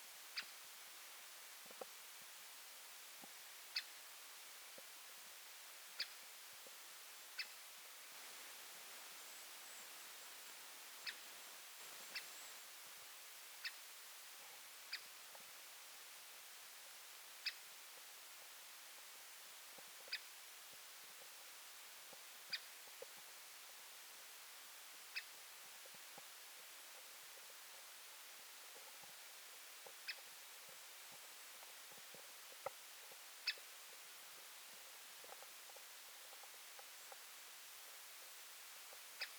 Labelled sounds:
Great Spotted Woodpecker (Dendrocopos major)
- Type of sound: call
- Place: Bellefontaine, Jura, Bourgogne-Franche-Comté, France
- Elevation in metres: 1200
- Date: 2021-01-01 08:00